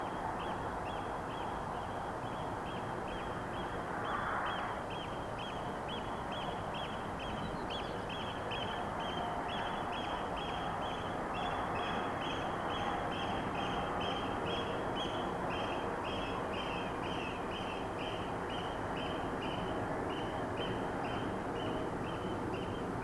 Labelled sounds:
Eurasian Oystercatcher (Haematopus ostralegus)
- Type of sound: alarm call, nocturnal flight call
- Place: Lokeren, Oost-Vlaanderen, Vlaanderen, Belgium
- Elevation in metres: 10
- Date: 2020-05-18 04:30